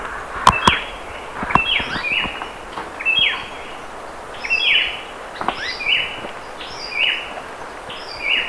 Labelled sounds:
Grey-breasted Wood Wren (Henicorhina leucophrys)
- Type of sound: song
- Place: Old Chiriboga Road, Pichincha, Ecuador
- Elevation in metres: 2450
- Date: 1998-03-08